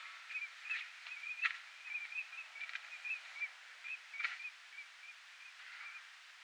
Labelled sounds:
Eurasian Teal (Anas crecca)
- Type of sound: nocturnal flight call
- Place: Augan, Morbihan, Bretagne, France
- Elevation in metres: 90
- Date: 2020-04-03 23:30